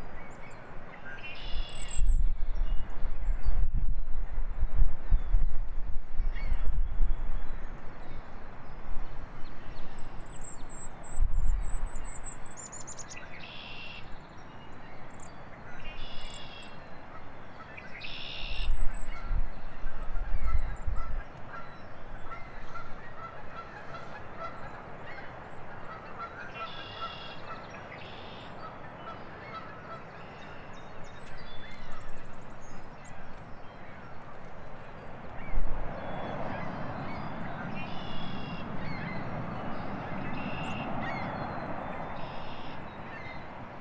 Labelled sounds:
Golden-crowned Kinglet (Regulus satrapa)